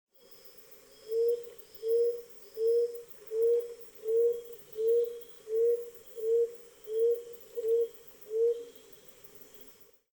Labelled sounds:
Five-colored Barbet (Capito quinticolor)
- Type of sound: song
- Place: Playa de Oro, Esmeraldas, Ecuador
- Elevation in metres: 250
- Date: 2012-02-23 10:05